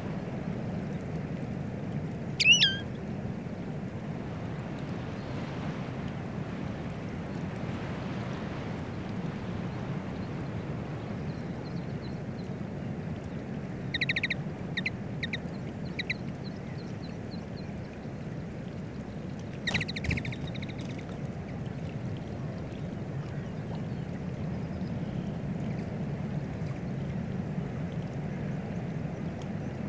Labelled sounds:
Common Linnet (Linaria cannabina)